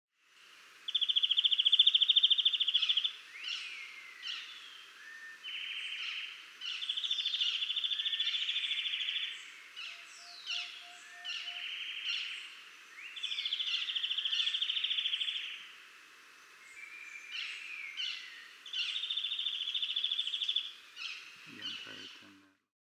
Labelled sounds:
Trilling Gnatwren (Ramphocaenus melanurus)